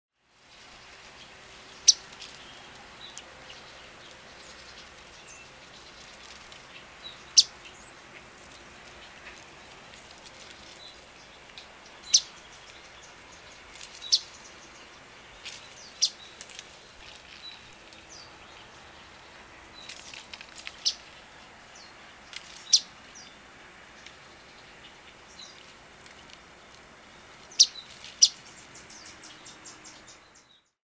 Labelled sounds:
Chestnut-sided Warbler (Setophaga pensylvanica)
- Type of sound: call
- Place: Gilbert Water Ranch/Riparian Preserve, Maricopa County, Arizona, United States
- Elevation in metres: 380
- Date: 2018-01-12 12:39